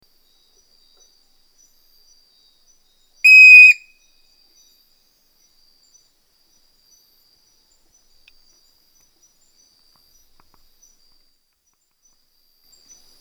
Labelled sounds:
Solomons Frogmouth (Rigidipenna inexpectata)
- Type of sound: call
- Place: Isabel Island - c.250m w of Tiratonga village, Solomon Islands
- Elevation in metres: 520
- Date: 2015-09-21 20:51
- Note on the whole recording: Same individual as XC284287, XC284289